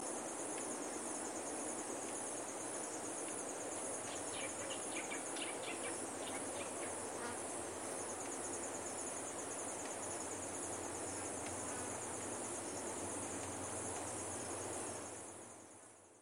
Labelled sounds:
Black-bellied Seedcracker (Pyrenestes ostrinus)
- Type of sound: call
- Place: Boléko, Lope, Ogooué-Ivindo, Gabon
- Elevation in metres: 120
- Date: 2022-10-25 16:30